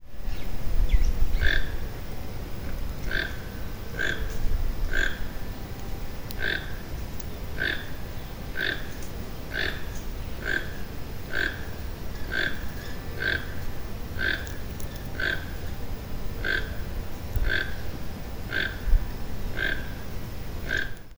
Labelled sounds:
Toco Toucan (Ramphastos toco)
- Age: adult
- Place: Laguna Blanca, Pilcomayo Department, Formosa Province, Argentina
- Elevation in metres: 80
- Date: 2023-08-24 08:00
- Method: in the hand